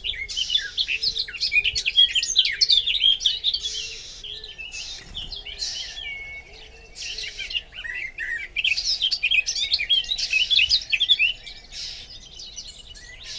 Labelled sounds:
Garden Warbler (Sylvia borin)
- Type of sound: song